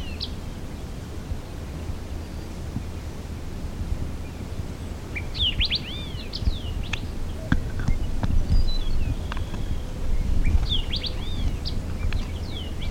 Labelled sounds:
White-eyed Vireo (Vireo griseus)
- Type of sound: song